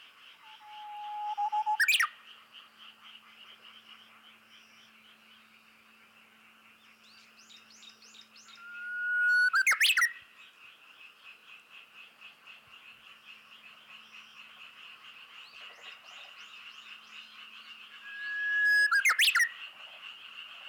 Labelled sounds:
Japanese Bush Warbler (Horornis diphone)
- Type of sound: song
- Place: great place (near Gunsan), Jeollabuk-do, South Korea
- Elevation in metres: 10
- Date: 2021-06-11 06:52